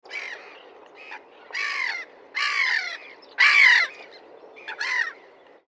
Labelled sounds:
Black-headed Gull (Chroicocephalus ridibundus)
- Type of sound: flight call
- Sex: male
- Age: adult
- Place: Gmina Urszulin, Powiat włodawski, lubelskie, Poland
- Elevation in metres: 170
- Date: 2020-05-02 17:30